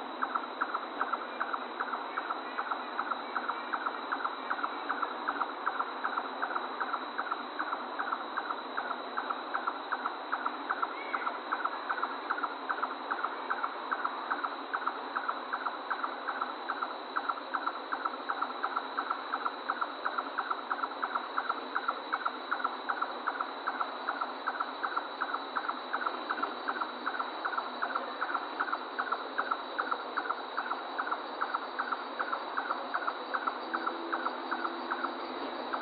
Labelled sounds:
Red-necked Nightjar (Caprimulgus ruficollis)
- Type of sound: song